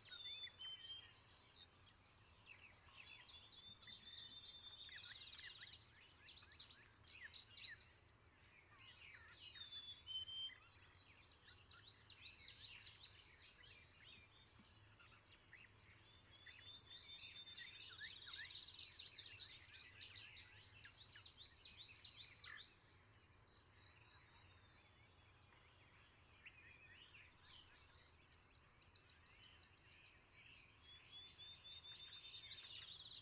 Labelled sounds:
Blackpoll Warbler (Setophaga striata)